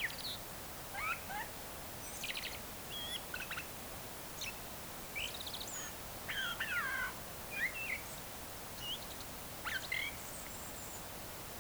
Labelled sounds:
Common Blackbird (Turdus merula)